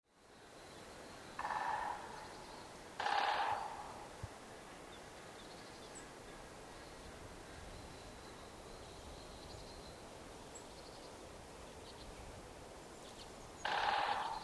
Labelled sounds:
Great Spotted Woodpecker (Dendrocopos major)
- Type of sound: drumming
- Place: Ter Horst, Voorschoten, ZH, Netherlands
- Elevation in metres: -1
- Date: 2011-03-04 11:50
- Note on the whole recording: Three drummers. [52.117, 4.418]